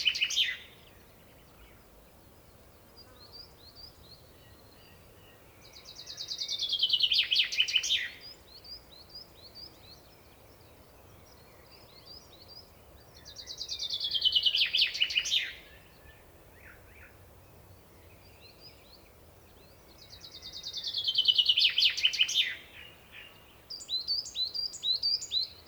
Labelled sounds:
Common Chaffinch (Fringilla coelebs)
- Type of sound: song